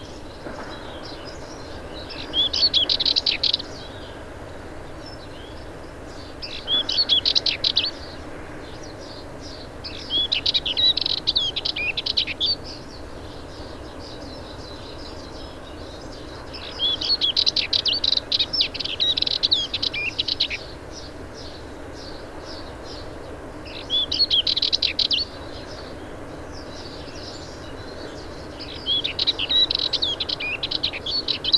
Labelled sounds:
Sardinian Warbler (Curruca melanocephala)
- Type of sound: song